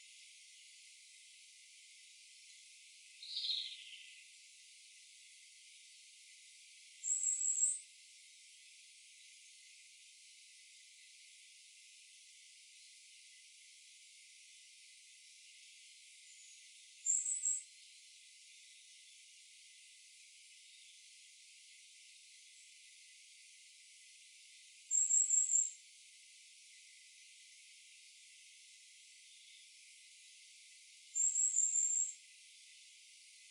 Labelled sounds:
Eurasian Treecreeper (Certhia familiaris)
- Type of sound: call